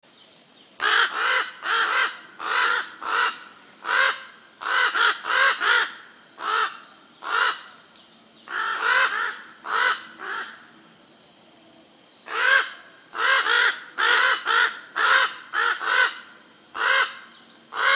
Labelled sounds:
Northern Raven (Corvus corax)
- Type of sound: alarm call
- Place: United States Palo Verde Ecological Reserve, Riverside County, California, United States
- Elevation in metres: 90
- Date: 2013-05-31 05:45